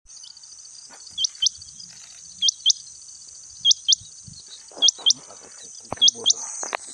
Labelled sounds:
Rain Quail (Coturnix coromandelica)
- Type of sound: call
- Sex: female
- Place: Thooni Jailalpura, Jaipur, Rajasthan, India
- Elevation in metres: 4
- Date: 2018-08-15 09:15